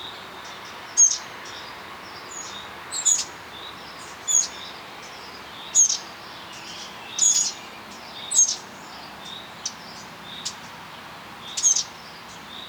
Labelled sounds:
Eurasian Blackcap (Sylvia atricapilla)
- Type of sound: begging call